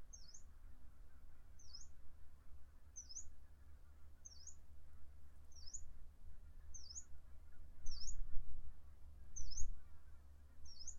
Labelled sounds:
Yellow-browed Warbler (Phylloscopus inornatus)
- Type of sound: call